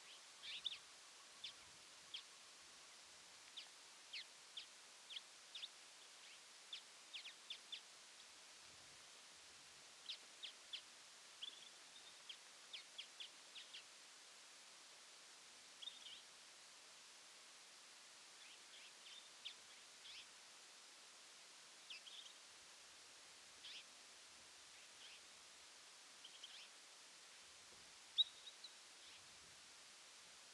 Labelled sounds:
Twite (Linaria flavirostris)